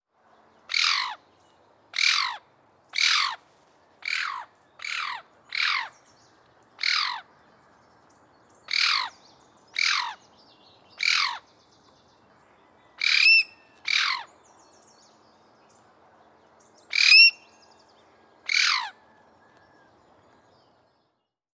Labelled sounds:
Black-throated Magpie-Jay (Calocitta colliei)
- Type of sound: call
- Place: Bird and Butterfly Garden, Tijuana River Valley Regional Park, San Diego Co, California, United States
- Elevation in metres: 10
- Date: 2023-04-10 07:25
- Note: a small number of introduced BT Magpies have persisted in area for over 25 years